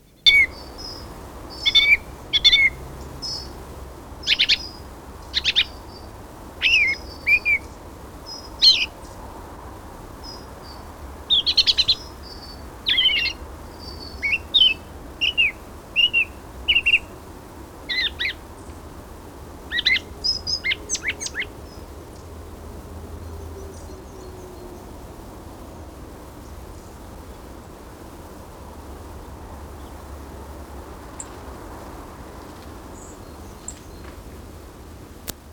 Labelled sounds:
Song Thrush (Turdus philomelos)
- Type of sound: song
- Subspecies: clarkei
- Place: Houghton Regis, Central Bedfordshire, England, United Kingdom
- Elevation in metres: 130
- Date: 1995-12-02
- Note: Song thrush song ... not filtered ... parabolic ... background noise ... downloaded in mono ... cassette to reel to reel ... to SDHC ... recorded early morning